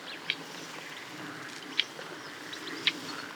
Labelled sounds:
Bluethroat (Luscinia svecica)
- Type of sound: alarm call, call, tak call
- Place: Rogliano, Haute-Corse, Corse, France
- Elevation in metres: 0
- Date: 2019-04-12 07:00